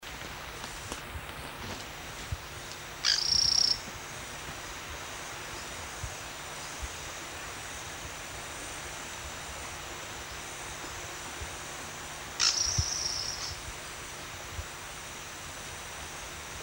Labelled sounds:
Green Manakin (Cryptopipo holochlora)
- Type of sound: call
- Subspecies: holochlora
- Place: Napo: 'Gareno (Guaponi) Lodge', Ecuador
- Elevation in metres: 370
- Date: 2009-02-25 09:30